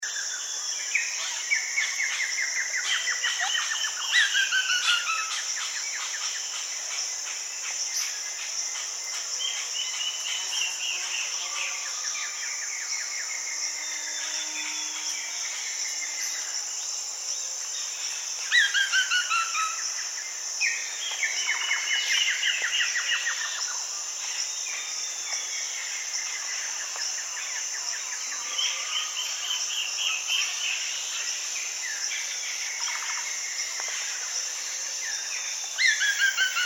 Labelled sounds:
Rufous Twistwing (Cnipodectes superrufus)
- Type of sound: song
- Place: Peru Oceania, Madre de Dios, Peru
- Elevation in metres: 300
- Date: 2011-11-21 05:30